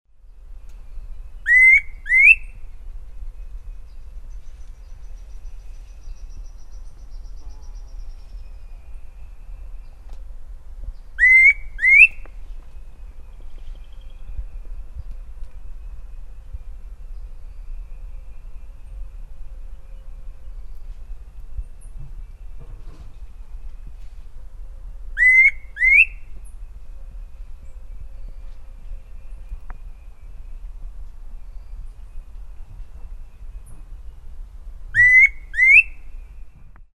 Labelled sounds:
Santa Marta Antpitta (Grallaria bangsi)
- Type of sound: song
- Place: San Lorenzo, Sierra Nevada de Santa Marta, Colombia
- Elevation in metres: 2200
- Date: 2010-01-21 12:00
- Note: After playback. The only one heard singing during our 3 days. Different bird from the previous